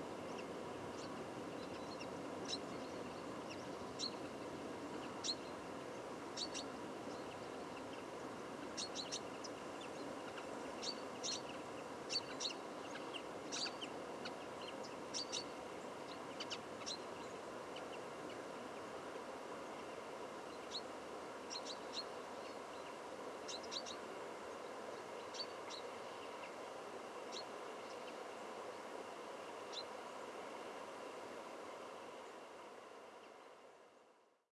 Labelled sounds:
Common Chaffinch (Fringilla coelebs)